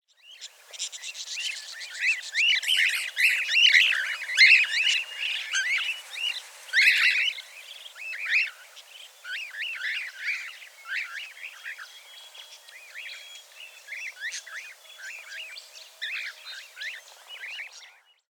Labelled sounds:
Cockatiel (Nymphicus hollandicus)
- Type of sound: flight call
- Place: Mount Wood Homestead area, Sturt NP, New South Wales, Australia
- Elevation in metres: 130
- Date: 2020-08-27 07:30